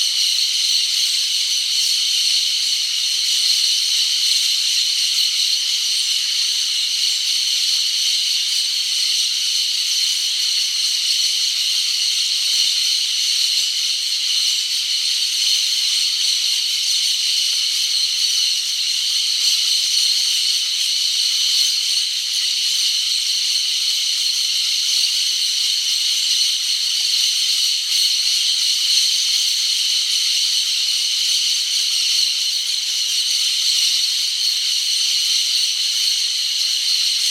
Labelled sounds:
Cobalt-winged Parakeet (Brotogeris cyanoptera)
- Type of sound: call